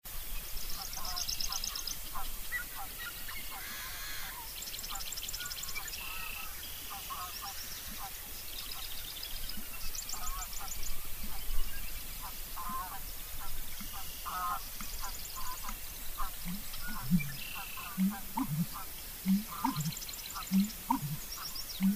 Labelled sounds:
American Bittern (Botaurus lentiginosus)
- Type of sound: song
- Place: Foam Lake No. 276 (near Margo), Division No. 10, Saskatchewan, Canada
- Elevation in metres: 550
- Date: 2013-05-27 05:00
- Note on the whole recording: Pumping. Uploaded by Ian Cruickshank